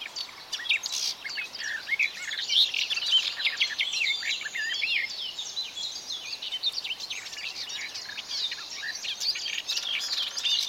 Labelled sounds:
Garden Warbler (Sylvia borin)
- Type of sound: song